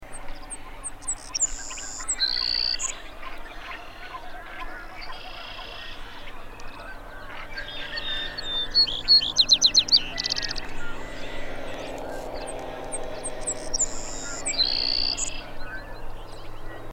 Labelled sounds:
Savannah Sparrow (Passerculus sandwichensis)
- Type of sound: song
- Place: 3 km south of Fishing Lake, SK, Canada
- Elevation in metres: 3
- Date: 2013-05-16 07:53